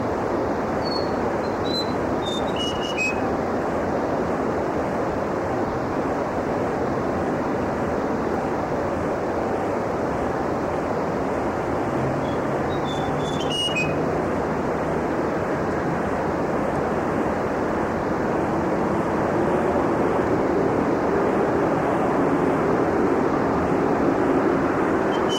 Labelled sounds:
Lesser Ground Robin (Amalocichla incerta)
- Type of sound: song